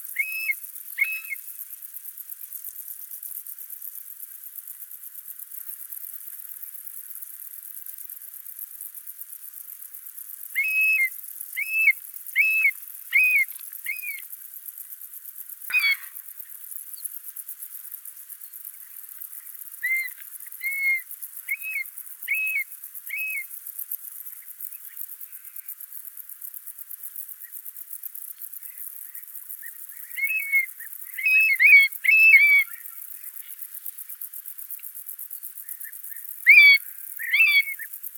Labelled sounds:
Long-legged Buzzard (Buteo rufinus)
- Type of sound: call